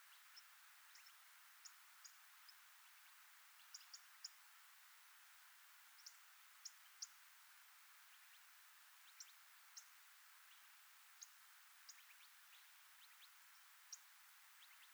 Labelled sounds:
Curve-billed Thrasher (Toxostoma curvirostre)